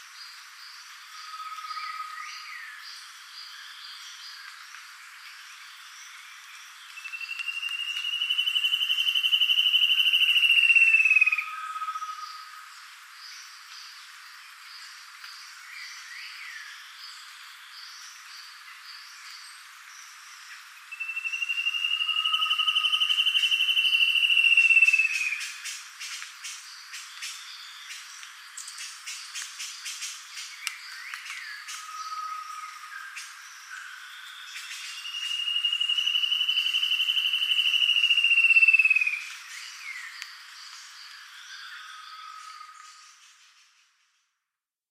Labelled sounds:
Spot-backed Antshrike (Hypoedaleus guttatus)
- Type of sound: song